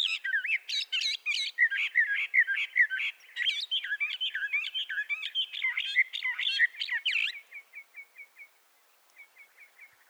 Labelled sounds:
Bendire's Thrasher (Toxostoma bendirei)
- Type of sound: song